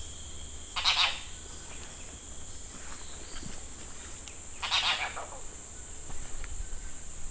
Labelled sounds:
Red-bearded Bee-eater (Nyctyornis amictus)
- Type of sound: call
- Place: Jalan Mungkom, Brunei
- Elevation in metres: 50
- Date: 2019-03-24 13:30